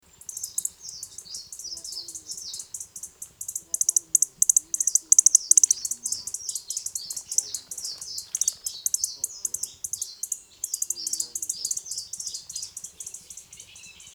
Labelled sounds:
Great Sapphirewing (Pterophanes cyanopterus)
- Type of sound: call
- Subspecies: peruvianus
- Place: Yanacocha reserve, Pichincha, Ecuador
- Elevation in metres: 3300
- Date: 2010-07-05 10:30